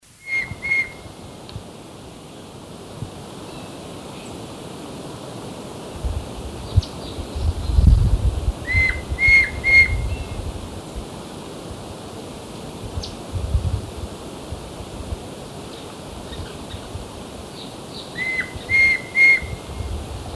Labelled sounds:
White-bellied Antpitta (Grallaria hypoleuca)
- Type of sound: song
- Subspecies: castanea
- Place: Napo: 'Cabañas San Isidro', 1-2 km SW Cosanga, Ecuador
- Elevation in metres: 2100
- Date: 1999-06-14